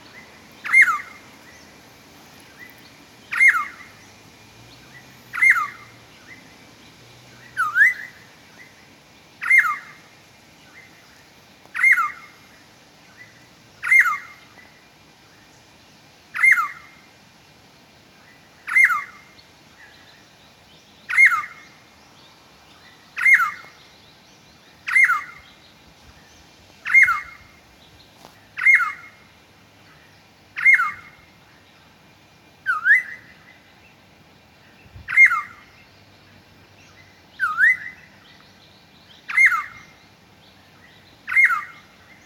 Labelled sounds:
Little Friarbird (Philemon citreogularis)
- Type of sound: dawn song
- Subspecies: sordidus
- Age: adult
- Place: Nightcliff, Darwin Municipality, Northern Territory, Australia
- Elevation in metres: 10
- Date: 2022-11-01 05:42
- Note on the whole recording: pre-dawn song